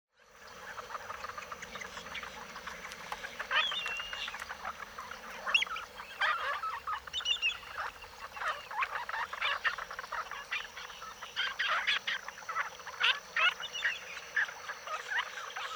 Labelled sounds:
Green-winged Teal (Anas carolinensis)
- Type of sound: call
- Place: Viera Wetlands, Florida, United States
- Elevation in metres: 10
- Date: 2013-12-01 07:34
- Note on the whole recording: hundreds of feeding Green-winged Teal present (none actually seen calling while recording) with a few Blue-winged Teal and a couple Mottled Ducks, I think the only duck heard is the Green-winged Teal